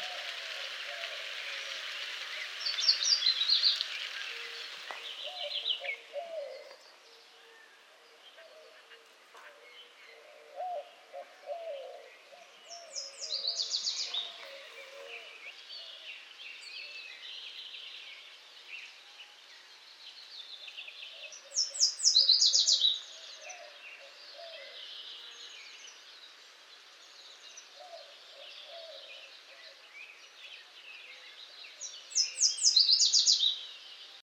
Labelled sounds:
American Yellow Warbler (Setophaga aestiva)
- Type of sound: song